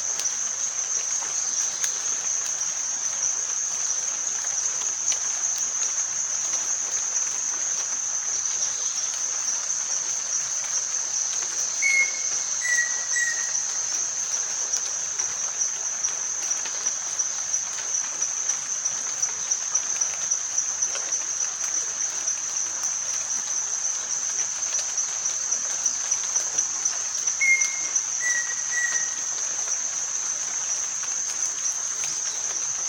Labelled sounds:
Black-faced Antthrush (Formicarius analis)
- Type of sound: song